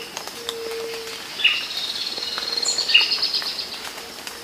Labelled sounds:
Greenish Tyrannulet (Phyllomyias virescens)
- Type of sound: song
- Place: Botucatu, São Paulo, Brazil
- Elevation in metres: 850
- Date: 2019-04-16 08:00